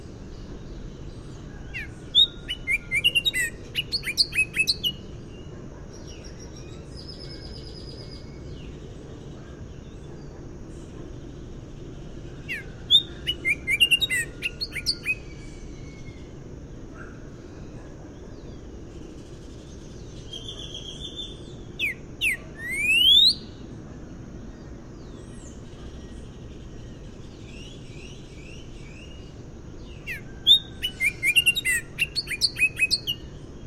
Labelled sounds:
Blue-grey Saltator (Saltator coerulescens)
- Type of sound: call, song
- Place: Ejido Tlacoteno, Minatitlan, Mexico
- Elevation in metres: 30
- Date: 2015-07-17 07:00